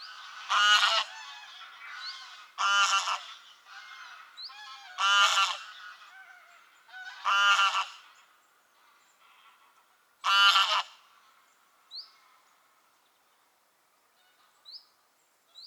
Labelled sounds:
Greylag Goose (Anser anser)
- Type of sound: call